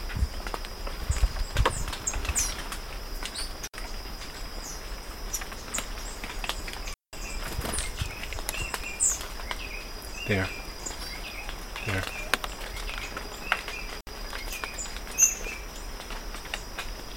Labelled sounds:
Sira Tanager (Stilpnia phillipsi)
- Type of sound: call